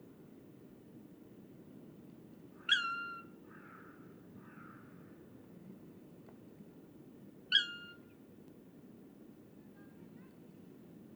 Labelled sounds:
Black Woodpecker (Dryocopus martius)
- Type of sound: call